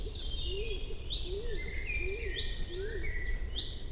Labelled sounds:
Stock Dove (Columba oenas)
- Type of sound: song
- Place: Viersen (near Brüggen), Düsseldorf, North Rhine-Westphalia, Germany
- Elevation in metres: 60
- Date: 2023-06-01 08:00